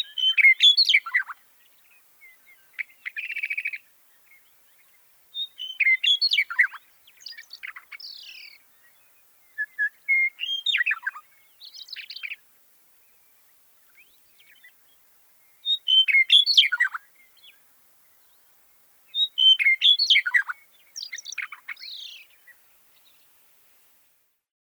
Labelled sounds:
Western Meadowlark (Sturnella neglecta)